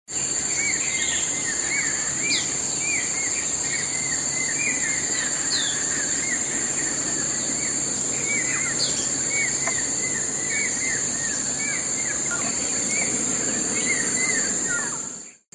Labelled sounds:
Stork-billed Kingfisher (Pelargopsis capensis)
- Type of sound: call
- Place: KSNP; Kuala Selangor, Selangor, Malaysia
- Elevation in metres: 10
- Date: 2015-12-23 11:00